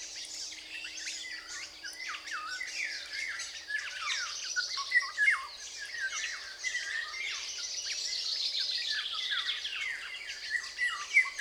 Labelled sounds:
Eurasian Golden Oriole (Oriolus oriolus)